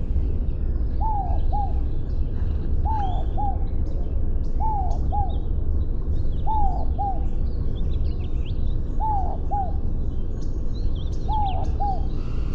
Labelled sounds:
Inca Dove (Columbina inca)
- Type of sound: song